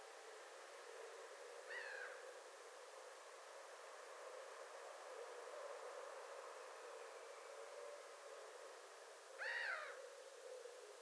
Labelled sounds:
Black-headed Gull (Chroicocephalus ridibundus)
- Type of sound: nocturnal flight call
- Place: Osona (near Prats de Lluçanès), Barcelona, Catalunya, Spain
- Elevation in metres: 700
- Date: 2021-03-10 05:00